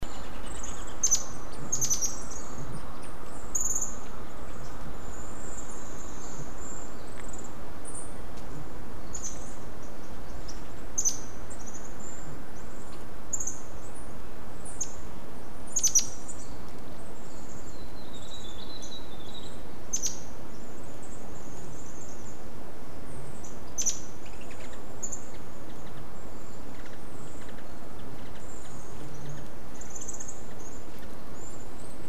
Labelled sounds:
Yellowhead (Mohoua ochrocephala)
- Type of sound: call
- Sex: male
- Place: Haast Pass, Westland District, West Coast, New Zealand
- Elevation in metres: 500
- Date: 2018-02-04 09:00
- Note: Note soft calls between thrills resembling Twite-very similar to some calls of Whitehead